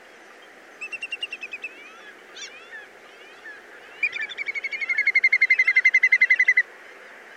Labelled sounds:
Parasitic Jaeger (Stercorarius parasiticus)
- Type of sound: call, flight call
- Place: Brensholmen, Norway
- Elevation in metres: 10
- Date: 2013-07-22 23:30
- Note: H4n Telinga PIP Stereo ab. 100 mtr distance